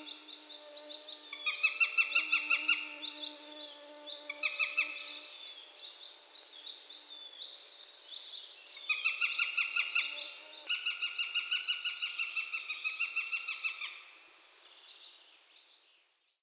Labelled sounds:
Northern Goshawk (Accipiter gentilis)
- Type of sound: alarm call